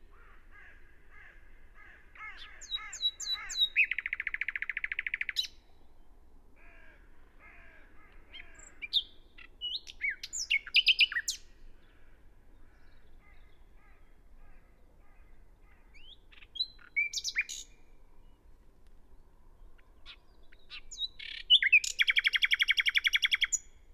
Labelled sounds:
Common Nightingale (Luscinia megarhynchos)
- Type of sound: song